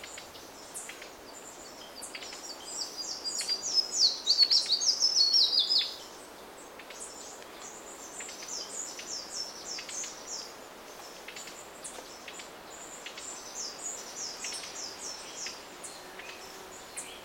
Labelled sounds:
Golden-fronted Whitestart (Myioborus ornatus)
- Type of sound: song